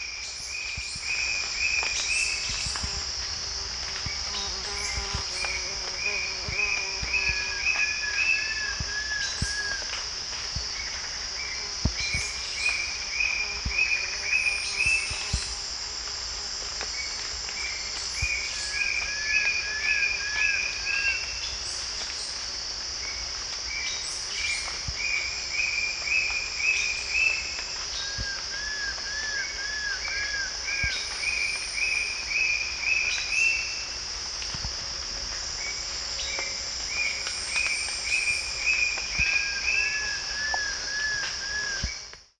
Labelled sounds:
Fasciated Antshrike (Cymbilaimus lineatus)
- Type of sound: song